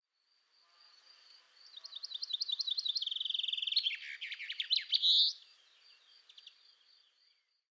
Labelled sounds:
Common Chaffinch (Fringilla coelebs)
- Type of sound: song
- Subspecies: maderensis
- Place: Santo da Serra T-77 (near Santo António da Serra), Madeira, Portugal
- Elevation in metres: 700
- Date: 2022-07-16 09:30